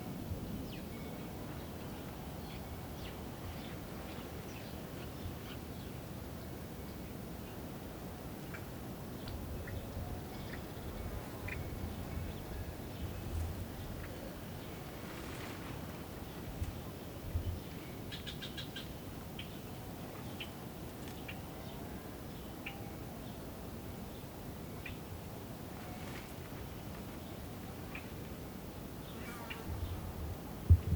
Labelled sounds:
Yellow-headed Blackbird (Xanthocephalus xanthocephalus)
- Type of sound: call